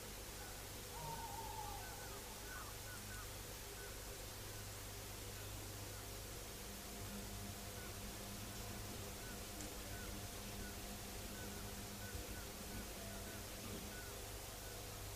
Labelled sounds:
Common Scoter (Melanitta nigra)
- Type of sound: nocturnal flight call
- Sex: male
- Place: Pléhédel, Côtes-d'Armor, Bretagne, France
- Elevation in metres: 90
- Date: 2021-04-09 00:00